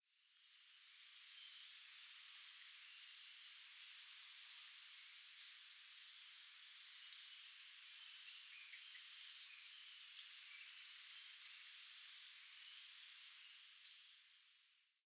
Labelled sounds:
Eyebrowed Thrush (Turdus obscurus)
- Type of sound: flight call
- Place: Koh Mun Nai, Amphoe Klaeng, Rayong Province, Thailand
- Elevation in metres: 30
- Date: 2022-04-04 11:30
- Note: Most probably this species as several eyebrowed thrushes were seen before this. The species is the most commonly ringed thrush on mannai